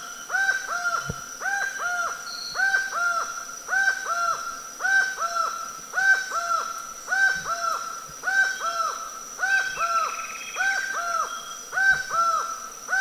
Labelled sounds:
Laughing Falcon (Herpetotheres cachinnans)
- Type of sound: song